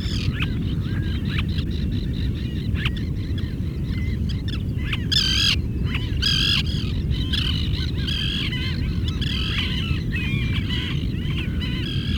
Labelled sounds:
Semipalmated Plover (Charadrius semipalmatus)
- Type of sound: call